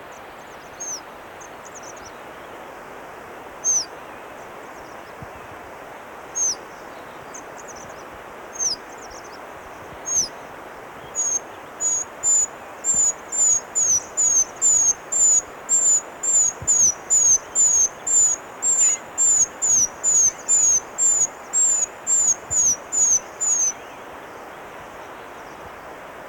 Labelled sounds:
Gould's Shortwing (Heteroxenicus stellatus)
- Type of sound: song